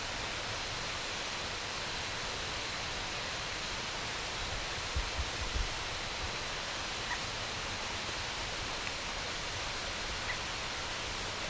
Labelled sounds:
Pompadour Cotinga (Xipholena punicea)